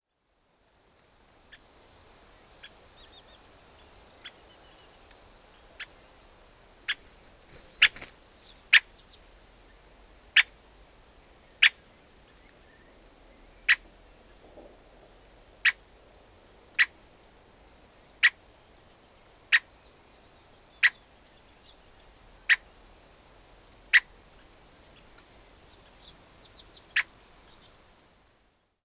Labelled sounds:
White-backed Woodpecker (Dendrocopos leucotos)
- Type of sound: call
- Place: Gmina Trzcianne (near Gugny), Mońki County, Podlaskie Voivodeship, Poland
- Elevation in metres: 100
- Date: 2023-06-02 14:28